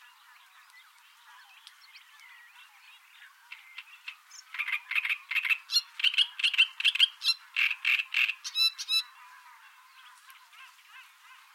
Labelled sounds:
Great Reed Warbler (Acrocephalus arundinaceus)
- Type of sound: song